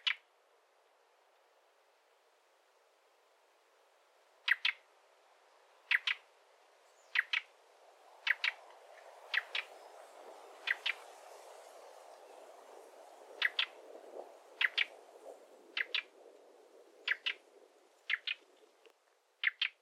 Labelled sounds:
Plain-tailed Wren (Pheugopedius euophrys)